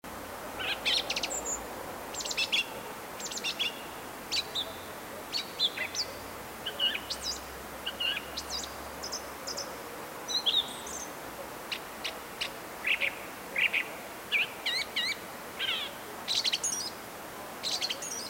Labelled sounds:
Song Thrush (Turdus philomelos)
- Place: Bogstad badeplass, Oslo kommune, Oslo, Norway
- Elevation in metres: 160
- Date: 2021-05-06 20:00
- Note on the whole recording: Recorded after dark, from a distance